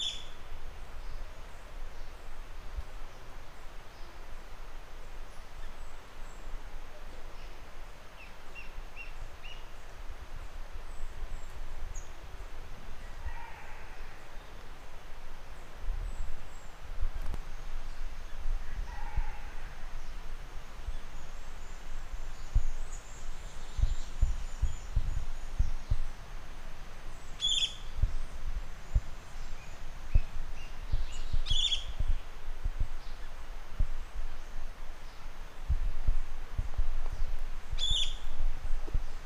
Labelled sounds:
Boat-billed Flycatcher (Megarynchus pitangua)